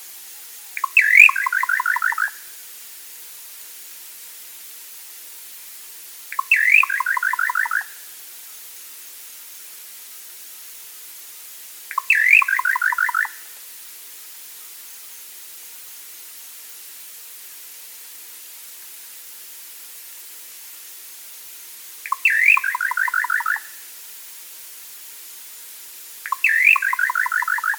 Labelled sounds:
Little Nightjar (Setopagis parvula)
- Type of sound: song